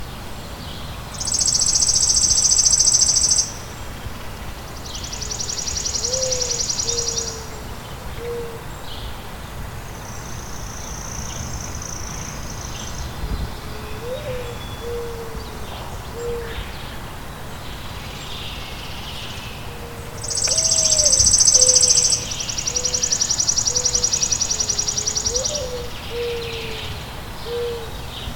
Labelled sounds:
Chipping Sparrow (Spizella passerina)
- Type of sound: song
- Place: Michigan, Monroe County, United States
- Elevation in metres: 185
- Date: 2007-07-16